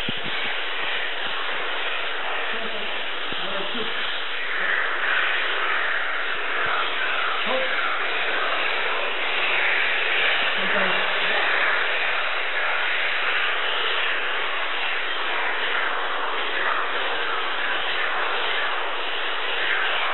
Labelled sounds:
Oilbird (Steatornis caripensis)
- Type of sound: song